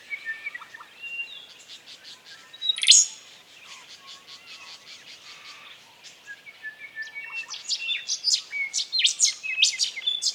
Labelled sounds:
Rufous Songlark (Cincloramphus mathewsi)